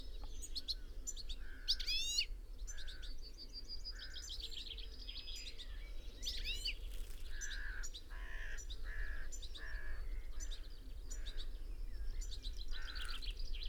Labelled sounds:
European Goldfinch (Carduelis carduelis)
- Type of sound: call, song
- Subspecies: carduelis
- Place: Ryedale District, (near Helperthorpe), North Yorkshire, England, United Kingdom
- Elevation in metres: 80
- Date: 2019-05-29 06:18